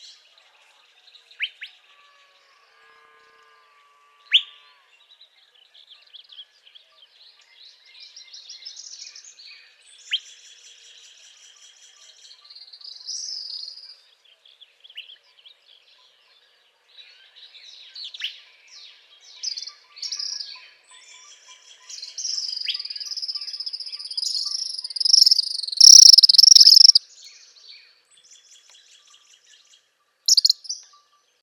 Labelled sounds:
Tropical Kingbird (Tyrannus melancholicus)
- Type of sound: call